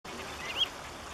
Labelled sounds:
Pacific Golden Plover (Pluvialis fulva)
- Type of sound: alarm call
- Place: Colico (near Colico Piano), Provincia di Lecco, Lombardia, Italy
- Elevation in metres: 200
- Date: 2017-01-09 16:00